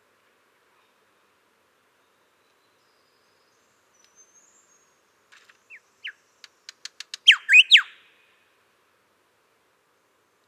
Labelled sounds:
Grey Shrikethrush (Colluricincla harmonica)
- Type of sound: song